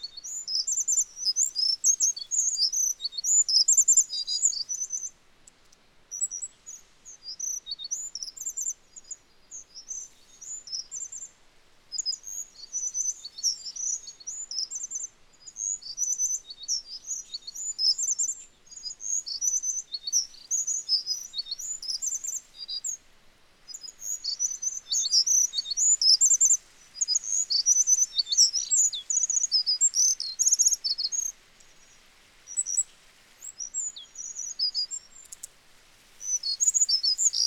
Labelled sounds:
Plumbeous Water Redstart (Phoenicurus fuliginosus)
- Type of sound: song